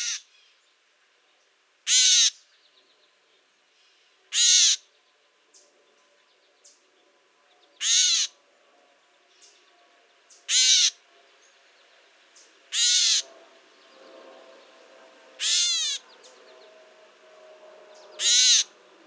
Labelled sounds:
Grey Catbird (Dumetella carolinensis)
- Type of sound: call